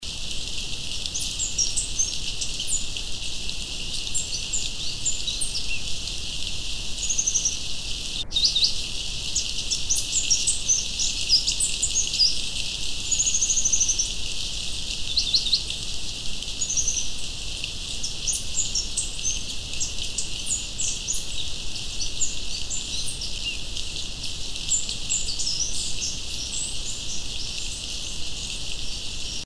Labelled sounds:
Red-hooded Tanager (Piranga rubriceps)
- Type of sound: call
- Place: Entre La Romelia y El Planchon (PNN Munchique), Charguayaco, Vereda La Romelia, Mpio El Tambo, Cauca, Colombia
- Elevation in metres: 2300
- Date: 2000-09-27